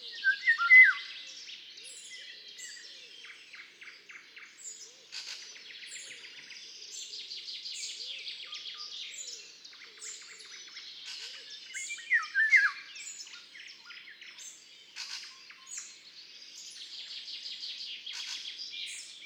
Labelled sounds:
Eurasian Golden Oriole (Oriolus oriolus)
- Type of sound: song